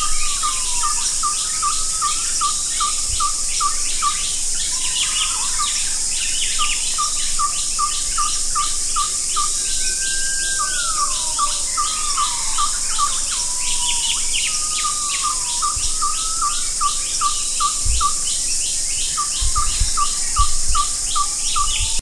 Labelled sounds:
Grey-faced Tit-Babbler (Mixornis kelleyi)
- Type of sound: song